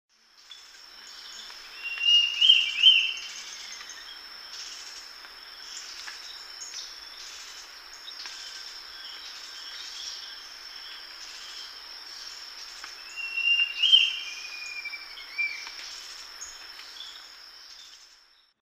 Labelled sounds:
Brown-billed Scythebill (Campylorhamphus pusillus)
- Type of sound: song
- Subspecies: pusillus
- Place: Esmeraldas: El Cristal Alto, Río Pachamama valley, Ecuador
- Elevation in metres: 1300